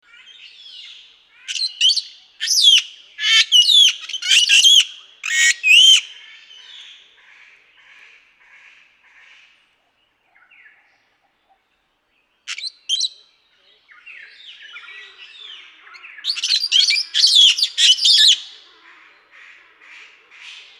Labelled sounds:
Yellow-fronted Parrot (Poicephalus flavifrons)
- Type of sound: call
- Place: Wondo Genet, Ethiopia
- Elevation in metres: 1900
- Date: 2014-12-30 09:40
- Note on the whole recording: natural vocalization; calls from a pair of birds moving not far above eye level in the understory of tall humid forest, with another pair audible in the background. Shortly after this cut the pair was observed investigating a nesting cavity nearby